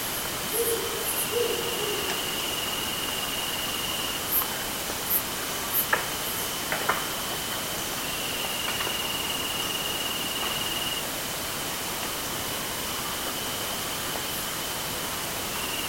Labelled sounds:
African Wood Owl (Strix woodfordii)
- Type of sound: call
- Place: Dibililo camp, Mafwemiro forest, Mpwapwa, Dodoma Region, Tanzania
- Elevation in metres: 1972
- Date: 2019-06-02 22:25